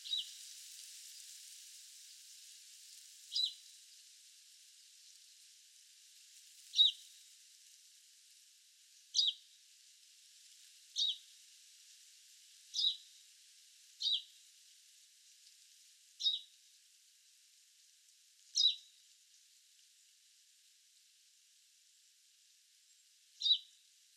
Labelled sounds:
Painted Whitestart (Myioborus pictus)
- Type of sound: dawn calling